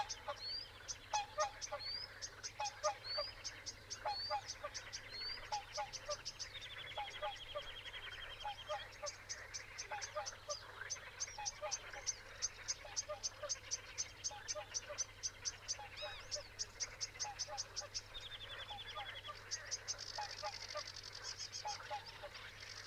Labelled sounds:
Whooper Swan (Cygnus cygnus)
- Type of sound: flight call